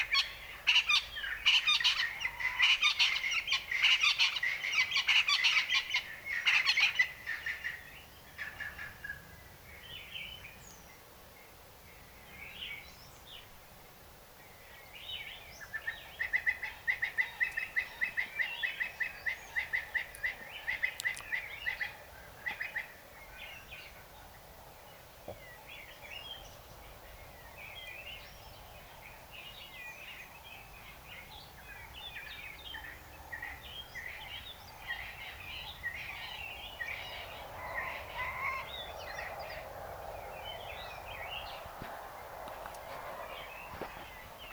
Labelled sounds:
Natal Spurfowl (Pternistis natalensis)